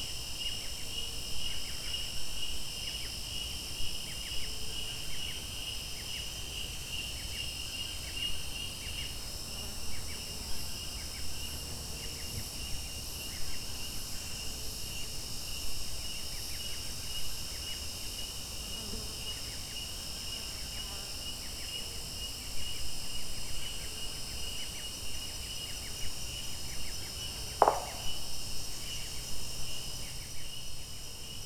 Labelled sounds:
Robust Woodpecker (Campephilus robustus)
- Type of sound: drumming